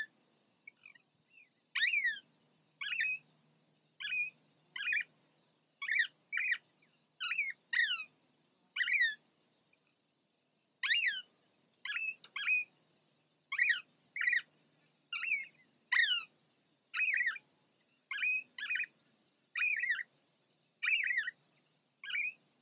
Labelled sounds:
Grey Hypocolius (Hypocolius ampelinus)
- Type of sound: call